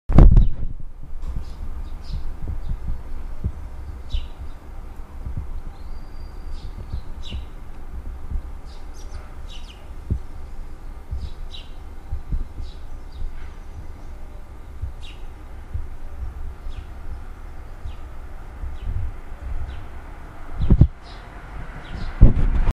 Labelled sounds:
House Sparrow (Passer domesticus)
- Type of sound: call
- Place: coria del río, sevilla, andalucía, Spain
- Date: 2014-07-10
- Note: a litle group go to sleep in a great Morus Nigra. Un pequeño grupo que va a dormir en una morera de un patio